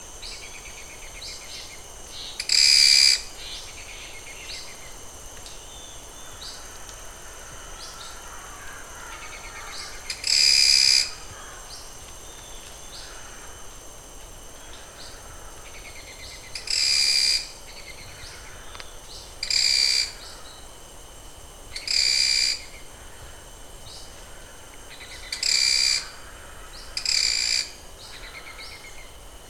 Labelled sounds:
Snethlage's Tody-Tyrant (Hemitriccus minor)
- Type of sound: song
- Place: Alta Floresta area, Mato Grosso, Brazil
- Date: 2005-07-23 16:00
- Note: ID certainty 80%. (Archiv. tape 373 side B track 44 seq. B)